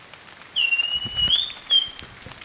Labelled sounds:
Northern Schiffornis (Schiffornis veraepacis)
- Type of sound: song
- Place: Vigía Chico Road, Quintana Roo, Mexico
- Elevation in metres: 10
- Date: 2016-08-16 08:30